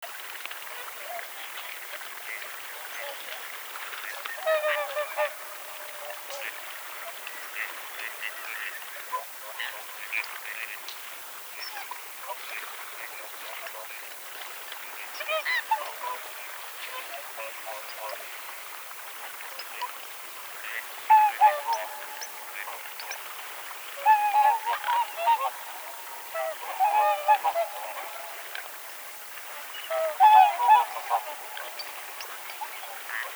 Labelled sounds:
Whooper Swan (Cygnus cygnus)
- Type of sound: call
- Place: Dornstetten (near Unterdießen), Lech 92, Landsberg/Lech, Oberbayern, Bayern, Germany
- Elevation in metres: 600
- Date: 2017-01-01 12:50
- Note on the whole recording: a big group (55, with 12 young Swans from last year) in the midst of a lot of water fowls. The water surface of the northwestern part of this Lech build up is frozen. From time to time the calls of the Wh.Swans increase in very loud Duet calls of several pairs. Weather: sunny, about -5 C